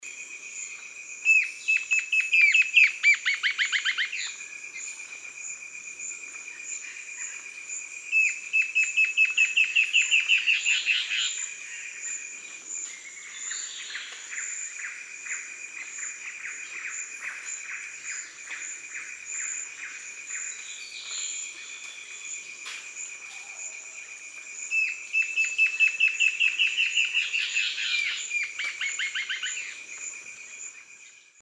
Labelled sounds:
Spix's Warbling Antbird (Hypocnemis striata)
- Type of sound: duet, song
- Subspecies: affinis
- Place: Caxiuanã Scientific Station, Brazil
- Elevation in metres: 12
- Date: 2005-11-07 07:15